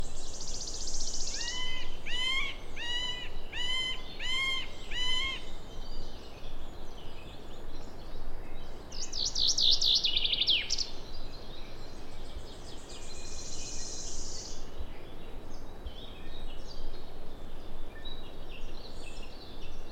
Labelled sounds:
Middle Spotted Woodpecker (Dendrocoptes medius)
- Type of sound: song
- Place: Gmina Goniądz (near Wólka Piaseczna), moniecki, podlaskie, Poland
- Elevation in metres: 110
- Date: 2018-04-18 11:30